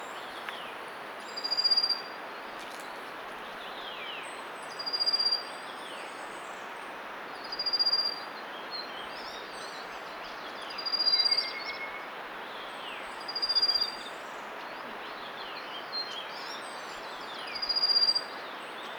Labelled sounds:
Rufous-faced Warbler (Abroscopus albogularis)
- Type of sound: song
- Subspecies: fulvifacies
- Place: Taiwan, Kaohsiung City
- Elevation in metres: 2500
- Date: 2021-04-16 07:27
- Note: Typical song between 4,500-5,500Hz